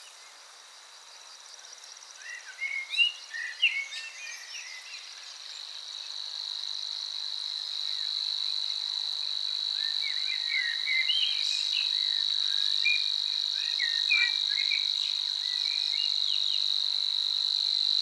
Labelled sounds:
Savi's Warbler (Locustella luscinioides)
- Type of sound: song